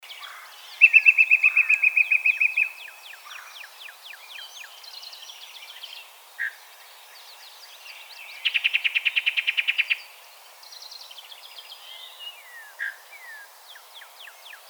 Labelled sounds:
Yellow-breasted Chat (Icteria virens)
- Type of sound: song
- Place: Elsen's Hill, DuPage County, Illinois, United States
- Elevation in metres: 240
- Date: 2016-05-21 06:41
- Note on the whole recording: There are ~12 additional species in the original 10 minute recording, but only the most prominent species are included in the "Background Species" list